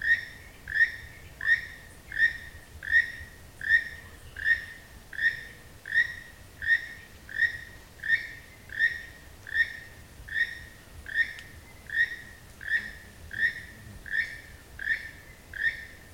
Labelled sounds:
Keel-billed Toucan (Ramphastos sulfuratus)
- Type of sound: song